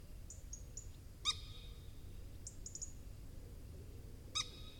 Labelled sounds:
European Robin (Erithacus rubecula)
- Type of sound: Gallinula chloropus
- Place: Les Nouillers, Charente-Maritime, Nouvelle-Aquitaine, France
- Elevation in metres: 20
- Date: 2020-08-18 21:30